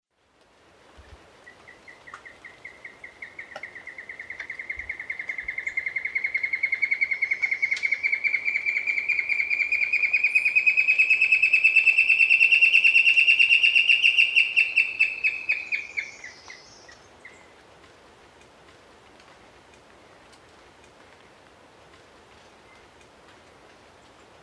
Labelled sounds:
Tyrannine Woodcreeper (Dendrocincla tyrannina)
- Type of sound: song
- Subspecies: tyrannina
- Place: Napo: 'Cabañas San Isidro', 1-2 km SW Cosanga, Ecuador
- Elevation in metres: 2000